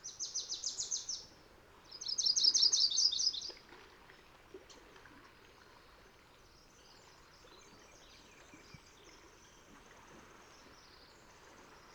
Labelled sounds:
Myrtle Warbler (Setophaga coronata)
- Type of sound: song